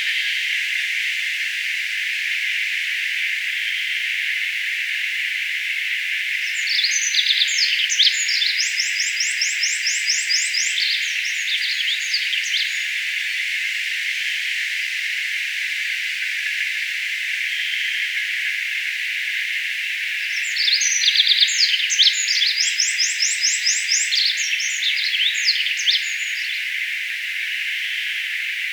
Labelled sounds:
Olive-backed Pipit (Anthus hodgsoni)
- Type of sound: song